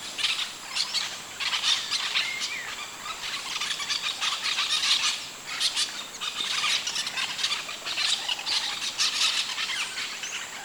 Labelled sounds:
Brown-throated Parakeet (Eupsittula pertinax)
- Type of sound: song